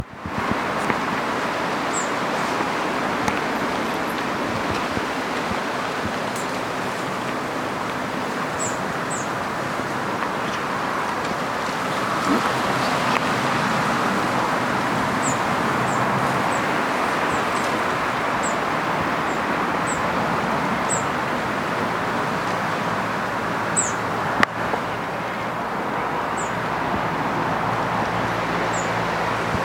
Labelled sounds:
Olive-backed Pipit (Anthus hodgsoni)
- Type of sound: call
- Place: Jandía (near Pájara), Las Palmas, Canarias, Spain
- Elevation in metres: 10
- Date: 2018-01-14 10:00